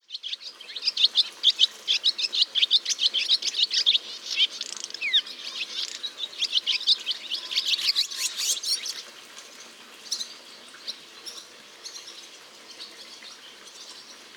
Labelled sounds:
Barn Swallow (Hirundo rustica)
- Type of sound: call, song
- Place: Geel, Antwerpen, Vlaanderen, Belgium
- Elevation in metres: 20
- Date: 2021-09-05 13:00
- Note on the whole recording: Flock of Barn swallows, including juveniles, perching in and flying around the top of the trees